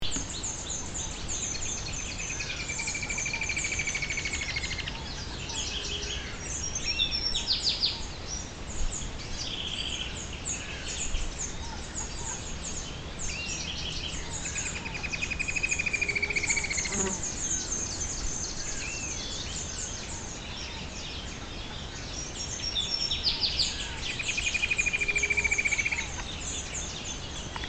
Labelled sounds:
Straight-billed Woodcreeper (Dendroplex picus)
- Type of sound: song
- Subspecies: picus
- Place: Poções, Bahia, Brazil
- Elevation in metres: 1000
- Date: 2016-09-10 7:30
- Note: Rare species in high altitude areas